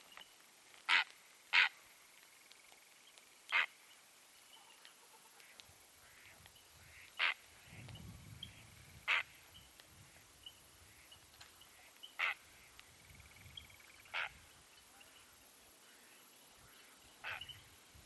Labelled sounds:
Grey Heron (Ardea cinerea)
- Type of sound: flight call
- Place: Grahamstown, Western District, Eastern Cape, South Africa
- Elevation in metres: 650
- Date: 2016-05-15 18:00
- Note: Heron seen and heard calling while flying overhead from a large dam to its roosting place